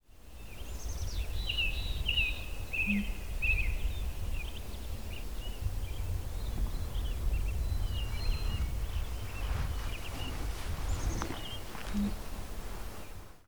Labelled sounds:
Dusky Grouse (Dendragapus obscurus)
- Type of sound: call
- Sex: male
- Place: Trail Ridge Road, Larimer Co., Colorado, United States
- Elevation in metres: 3700
- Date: 2016-05-30 05:15
- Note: Two different males each only performing one hoot. I was about 2 miles high along Trail Ridge Road